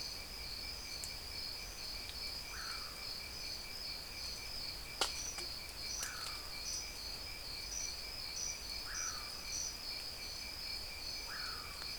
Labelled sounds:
Ocellated Poorwill (Nyctiphrynus ocellatus)
- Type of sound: song